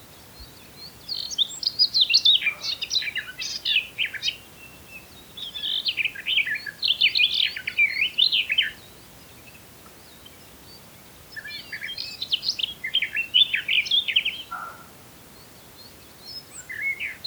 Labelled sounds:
Garden Warbler (Sylvia borin)
- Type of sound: song